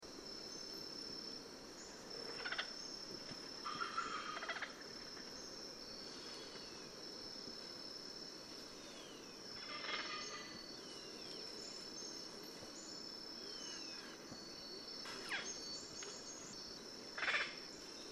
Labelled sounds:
Western Parotia (Parotia sefilata)
- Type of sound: call
- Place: Arfak Mountains, Vogelkop, Papua, Indonesia
- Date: 2009-08-02